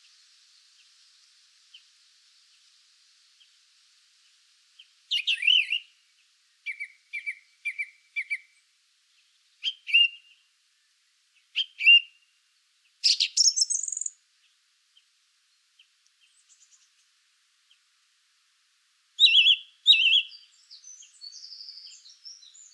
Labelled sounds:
Song Thrush (Turdus philomelos)
- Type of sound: song